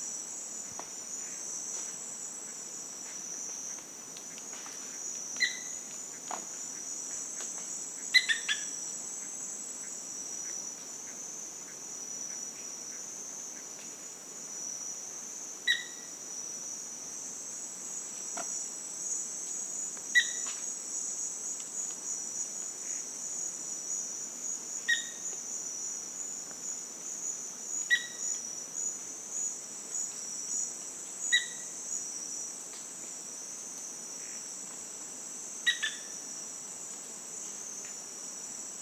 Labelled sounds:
Boat-billed Tody-Tyrant (Hemitriccus josephinae)